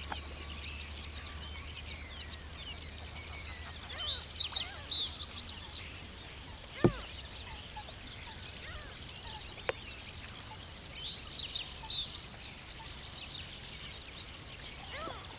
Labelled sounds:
Common Reed Bunting (Emberiza schoeniclus)
- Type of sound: song